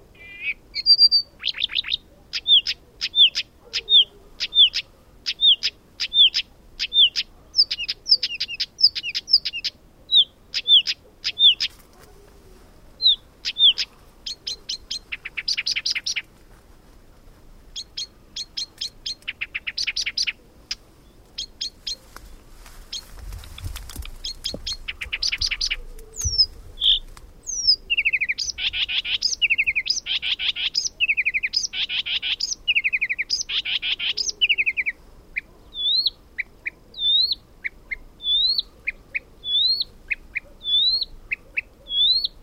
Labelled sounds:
Blyth's Reed Warbler (Acrocephalus dumetorum)
- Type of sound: song